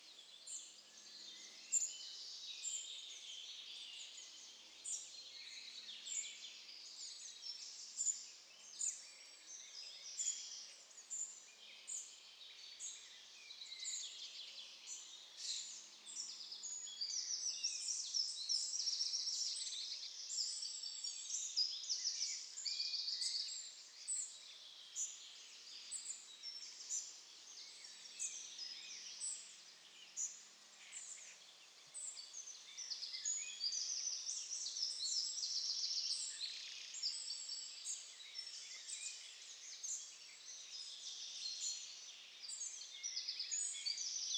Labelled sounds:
Spotted Flycatcher (Muscicapa striata)
- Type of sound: song
- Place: Les Bréviaires, Yvelines, Île-de-France, France
- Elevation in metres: 170
- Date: 2020-05-22 05:30